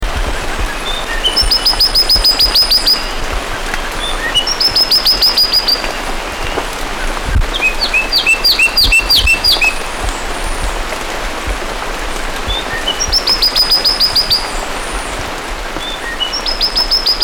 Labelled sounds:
Sepia-brown Wren (Cinnycerthia olivascens)
- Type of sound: song
- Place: Yanayacu, Cosanga, Ecuador
- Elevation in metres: 2100
- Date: 2005-02-24 12:00